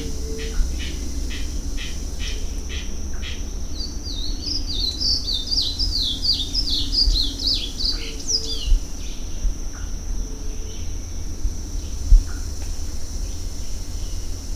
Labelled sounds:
Rose-bellied Bunting (Passerina rositae)
- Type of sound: song